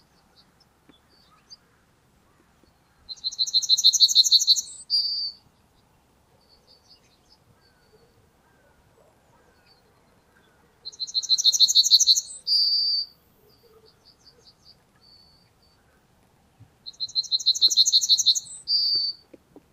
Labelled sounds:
Yellowhammer (Emberiza citrinella)
- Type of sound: song